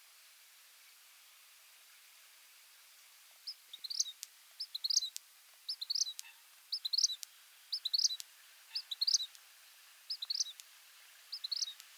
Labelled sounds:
Vermilion Flycatcher (Pyrocephalus obscurus)